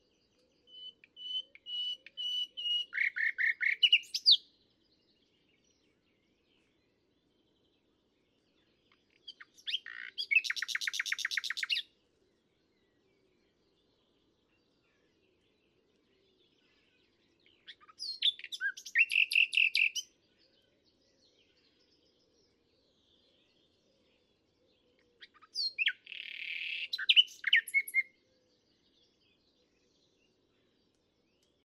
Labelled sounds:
Common Nightingale (Luscinia megarhynchos)
- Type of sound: song